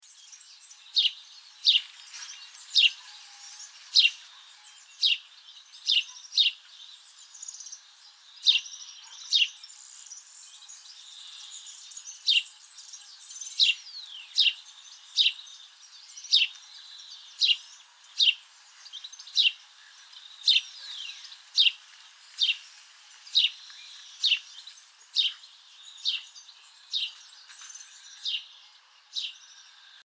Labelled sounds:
House Sparrow (Passer domesticus)
- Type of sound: call
- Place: Ervedal, Avis, Portalegre, Portugal
- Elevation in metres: 200
- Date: 2022-03-20 09:00